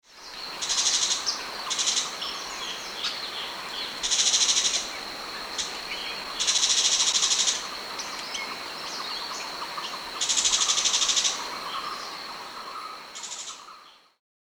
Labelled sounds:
Black-headed Parrotbill (Psittiparus margaritae)
- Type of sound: song
- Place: Ta Nung Valley, Vietnam
- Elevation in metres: 1400